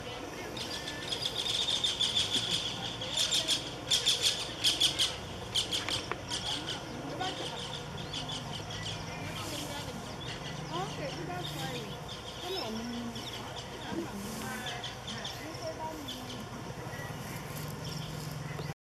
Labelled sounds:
Rose-ringed Parakeet (Psittacula krameri)
- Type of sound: flight call
- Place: N'dorola, Kenedougou, Hauts-Bassins, Burkina Faso
- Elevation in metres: 340
- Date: 2018-11-20 06:30